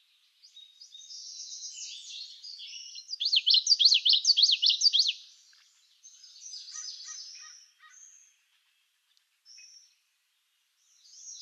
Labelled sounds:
Common Yellowthroat (Geothlypis trichas)
- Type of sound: song